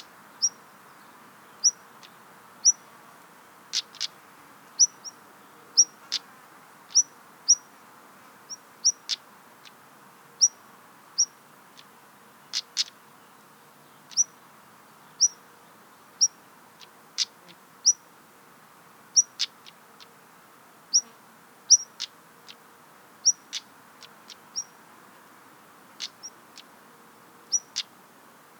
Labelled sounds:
European Stonechat (Saxicola rubicola)
- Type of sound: call